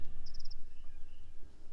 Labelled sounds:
Brown Accentor (Prunella fulvescens)
- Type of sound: call
- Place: Lamaiin Hiid, Saikhan-Ovoo, Dundgovi, Mongolia
- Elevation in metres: 1300
- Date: 2023-05-27 10:16